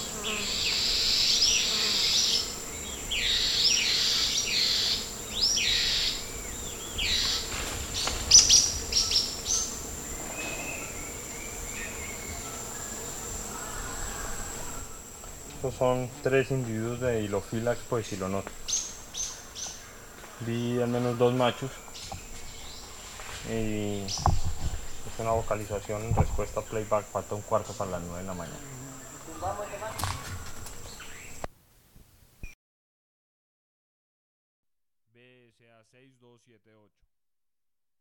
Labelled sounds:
Common Scale-backed Antbird (Willisornis poecilinotus)